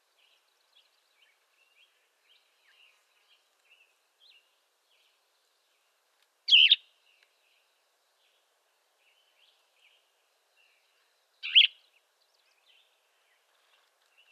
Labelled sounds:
Plumbeous Vireo (Vireo plumbeus)
- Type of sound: song